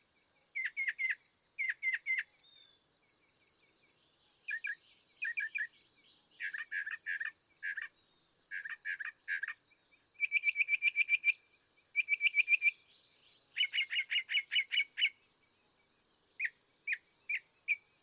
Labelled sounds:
Northern Mockingbird (Mimus polyglottos)